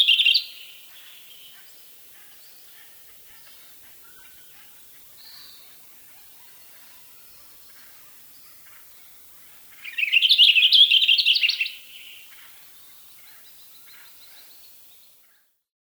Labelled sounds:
Purple Finch (Haemorhous purpureus)
- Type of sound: song